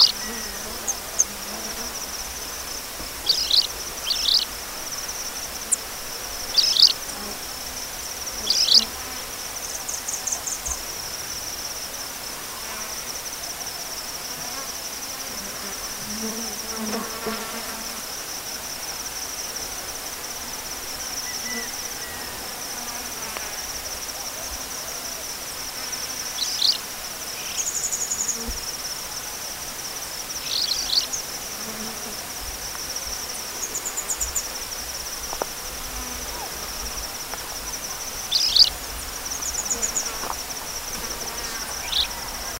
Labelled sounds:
Madagascar Lark (Eremopterix hova)
- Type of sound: song